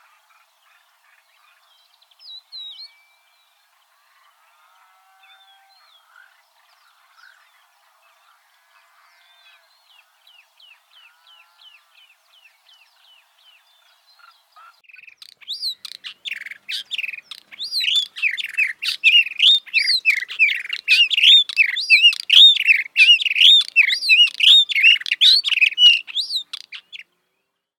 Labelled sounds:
Ant-eating Chat (Myrmecocichla formicivora)
- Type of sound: song